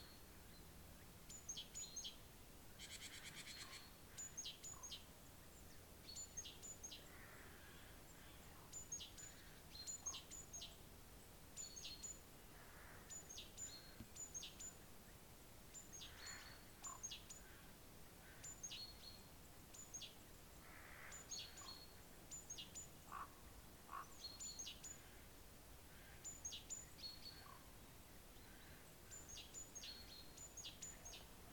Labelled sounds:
Great Tit (Parus major)
- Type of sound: alarm call